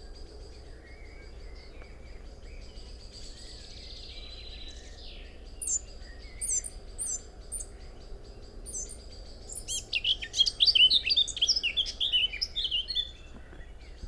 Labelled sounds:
Eurasian Blackcap (Sylvia atricapilla)
- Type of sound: song